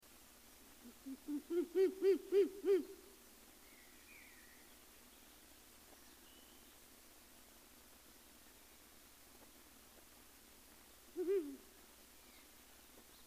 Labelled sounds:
Ural Owl (Strix uralensis)
- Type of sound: song
- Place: Tisjön, Uppland, Sweden
- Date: 1977-05-29